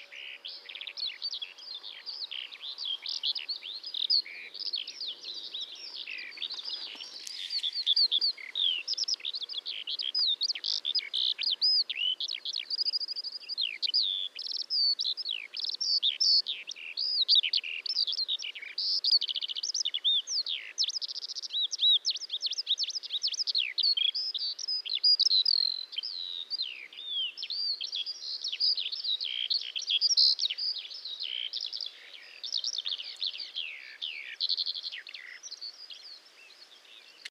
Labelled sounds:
Eurasian Skylark (Alauda arvensis)
- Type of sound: song